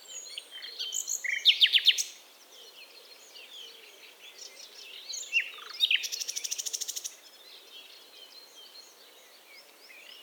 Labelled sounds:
Common Nightingale (Luscinia megarhynchos)
- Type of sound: song